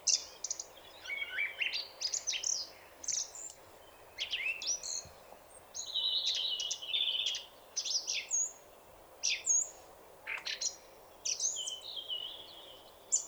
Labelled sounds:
Song Thrush (Turdus philomelos)
- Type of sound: song